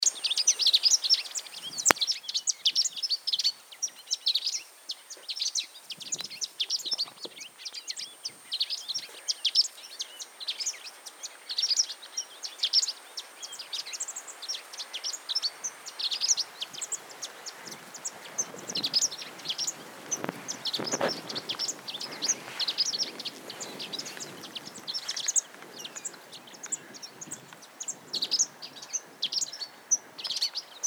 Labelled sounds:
Giant Conebill (Conirostrum binghami)
- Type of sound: song
- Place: Pongo, Cochabamba Department, Bolivia
- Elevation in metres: 3900
- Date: 2013-09-18 11:00